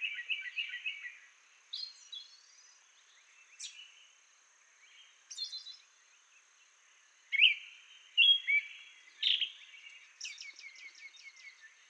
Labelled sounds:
Black Thrush (Turdus infuscatus)
- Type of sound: song